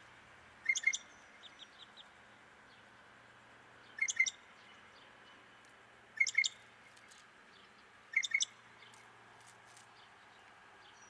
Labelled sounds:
Loggerhead Shrike (Lanius ludovicianus)